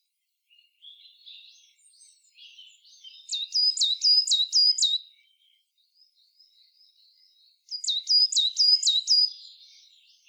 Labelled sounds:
Coal Tit (Periparus ater)
- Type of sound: song